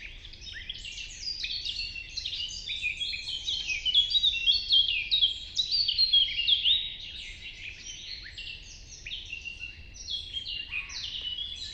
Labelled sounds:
Eurasian Blackcap (Sylvia atricapilla)
- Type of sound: song